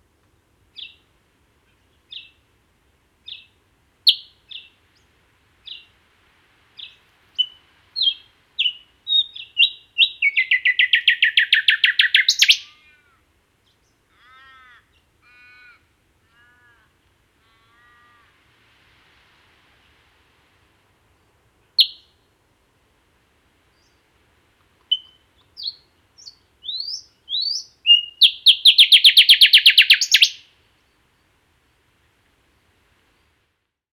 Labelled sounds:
Noisy Scrubbird (Atrichornis clamosus)
- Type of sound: song